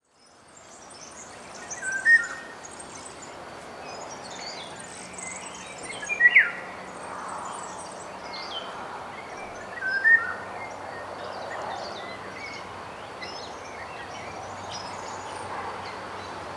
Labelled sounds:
Eurasian Golden Oriole (Oriolus oriolus)
- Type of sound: call, song
- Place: Ribeira da Assêca - Ponte São Domingos, Tavira, Faro, Portugal
- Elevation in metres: 10
- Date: 2022-04-17 10:13